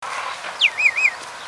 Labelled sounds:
Common Myna (Acridotheres tristis)
- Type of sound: song
- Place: Al Hadd, Ash Sharqiyah, Oman
- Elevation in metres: 10
- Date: 2018-01-24 11:00